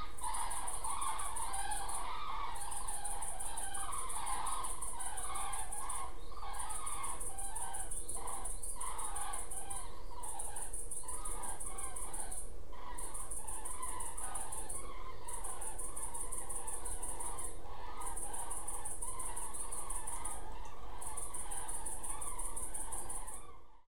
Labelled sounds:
Common Crane (Grus grus)
- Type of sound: flight call